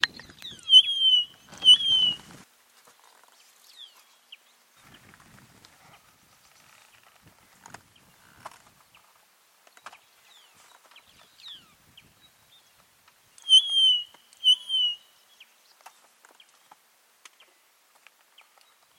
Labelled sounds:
Rosy-patched Bushshrike (Telophorus cruentus)
- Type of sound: song
- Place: Awash National Park, Ethiopia
- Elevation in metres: 1000
- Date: 2018-11-29 04:00